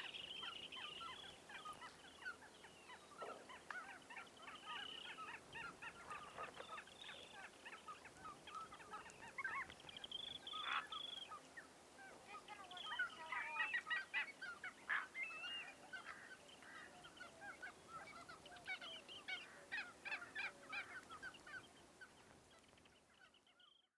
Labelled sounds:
Crab-plover (Dromas ardeola)
- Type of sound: call